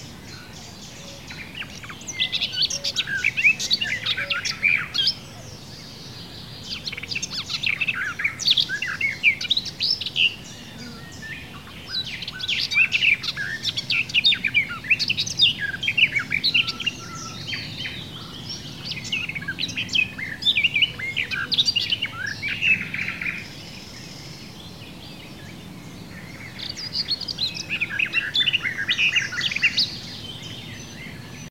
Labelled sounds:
Garden Warbler (Sylvia borin)
- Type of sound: song